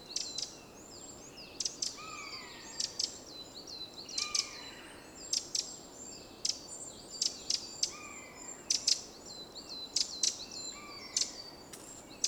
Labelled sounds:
Eurasian Wren (Troglodytes troglodytes)
- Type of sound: call